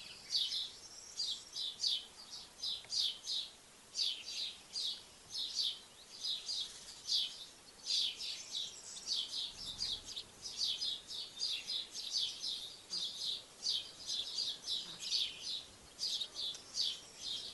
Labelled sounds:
House Sparrow (Passer domesticus)